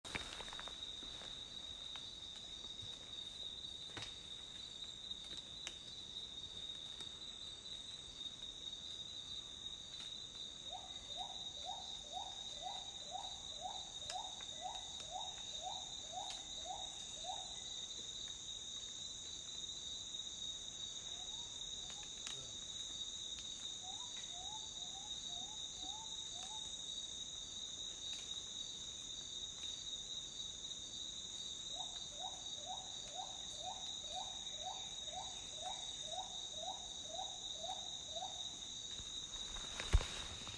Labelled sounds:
Amboyna Cuckoo-Dove (Macropygia amboinensis)
- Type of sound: song
- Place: D'entrecasteaux Islands, Milne Bay Province, Papua New Guinea
- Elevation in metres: 1000
- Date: 2019-08-15 12:00
- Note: Time of day is estimated. Around midday